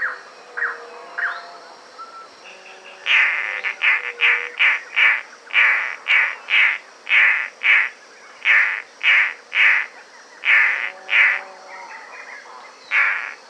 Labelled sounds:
Mato Grosso Antbird (Cercomacra melanaria)